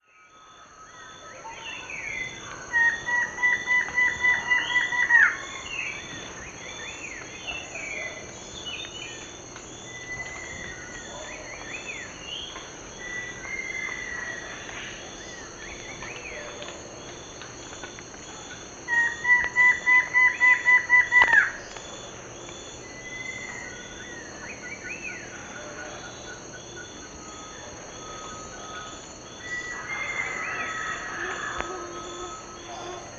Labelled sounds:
Plain-winged Antshrike (Thamnophilus schistaceus)
- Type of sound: song
- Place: Madre de Dios, CICRA-Los Amigos Research Station, Peru
- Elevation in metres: 280
- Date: 2010-08-20
- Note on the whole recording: understory to midstory of lowland tropical forest; Field Number: JRS 060